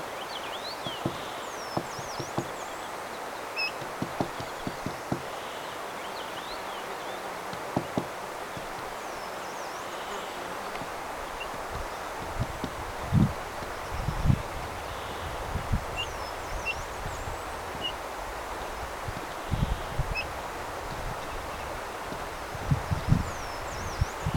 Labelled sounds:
Siberian Nuthatch (Sitta arctica)